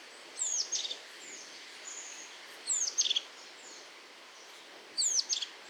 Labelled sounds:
European Crested Tit (Lophophanes cristatus)
- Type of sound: call
- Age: juvenile
- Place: Valleraugue, Gard, Occitanie, France
- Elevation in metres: 1100
- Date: 2017-07-15 17:00